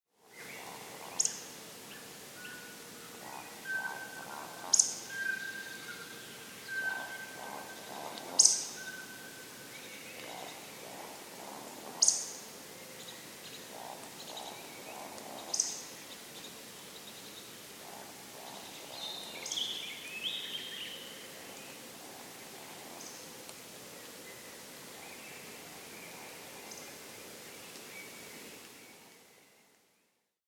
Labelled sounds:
Eurasian Woodcock (Scolopax rusticola)
- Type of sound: call, flight call, song
- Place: Gmina Augustów (near Augustów), Augustów County, Podlaskie Voivodeship, Poland
- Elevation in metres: 120
- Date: 2023-04-01 05:00